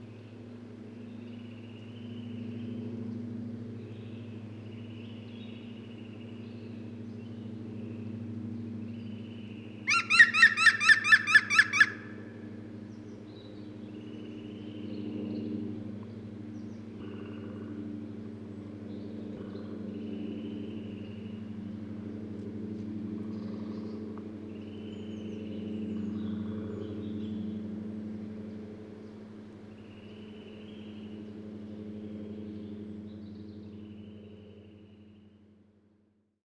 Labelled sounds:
European Green Woodpecker (Picus viridis)
- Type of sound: drumming, song
- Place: Hulta hage, Tiveden Västergötland, Sweden
- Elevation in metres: 160
- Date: 2016-04-10 11:20